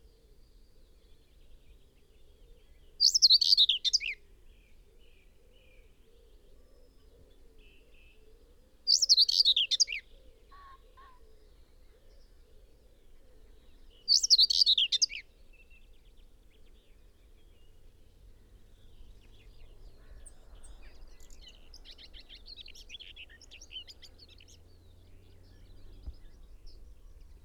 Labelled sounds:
Common Whitethroat (Curruca communis)
- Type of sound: song